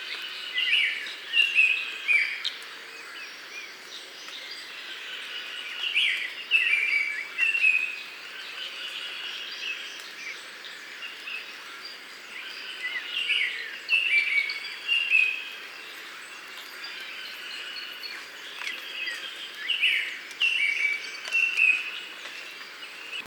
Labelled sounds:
Red-crowned Ant Tanager (Habia rubica)
- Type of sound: song